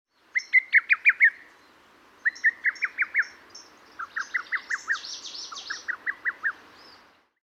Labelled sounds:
Lesser Cuckoo (Cuculus poliocephalus)
- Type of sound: song
- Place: Izu Cape, Miyakejima, Japan
- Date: 2015-05-21 7:00